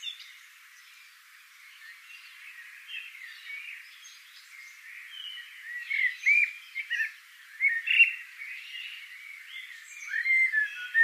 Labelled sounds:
Common Blackbird (Turdus merula)
- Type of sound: song